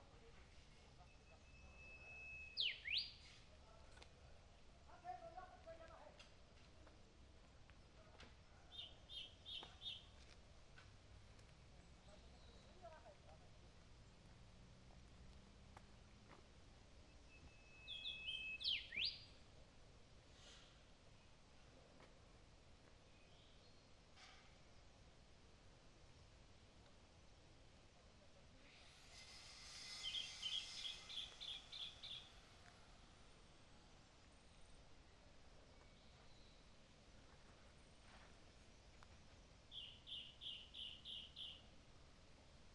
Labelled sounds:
Zappey's Flycatcher (Cyanoptila cumatilis)
- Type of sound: song